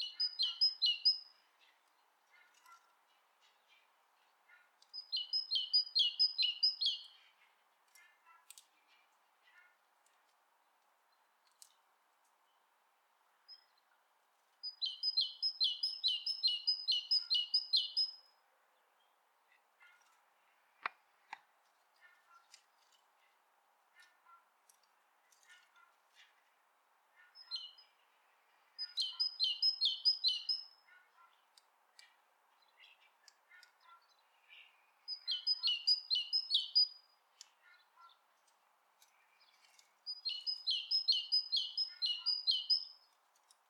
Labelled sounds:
Great Tit (Parus major)
- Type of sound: song